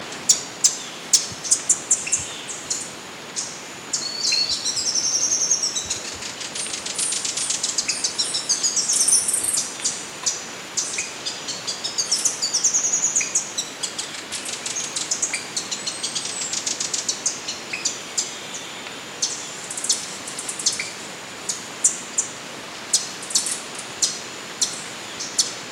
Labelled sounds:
Guira Tanager (Hemithraupis guira)
- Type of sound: call, song
- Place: El Pauji road, Bolivar, Venezuela
- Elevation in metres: 750
- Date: 2002-07-31 11:00
- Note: ID certainty 100%. (Archiv. tape 156 side B track 52 seq. B)